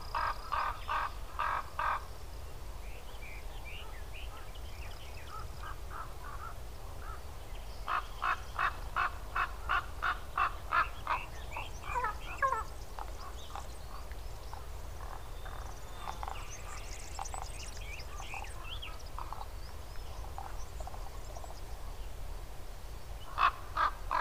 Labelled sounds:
Northern Raven (Corvus corax)
- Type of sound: song